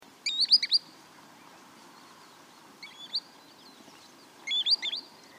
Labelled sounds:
Green Sandpiper (Tringa ochropus)
- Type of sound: flight call
- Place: Llacunes de Montral, Spain
- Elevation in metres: 200
- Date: 2011-11-13 11:46